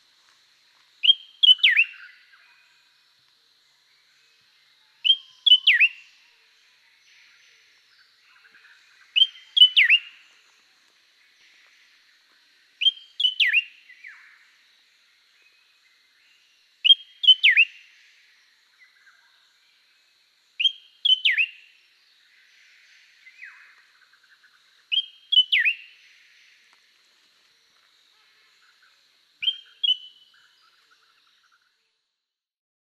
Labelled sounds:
Kretschmer's Longbill (Macrosphenus kretschmeri)
- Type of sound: song